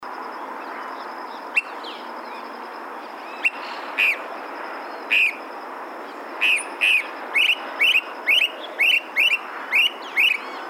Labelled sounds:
Brown-crested Flycatcher (Myiarchus tyrannulus)
- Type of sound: call, song
- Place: Comayagua, Comayagua, Comayagua Department, Honduras
- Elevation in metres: 650
- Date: 2023-06-03 05:46
- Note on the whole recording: Birds recorded within the limits of Palmerola International Airport. Thorn second-growth forest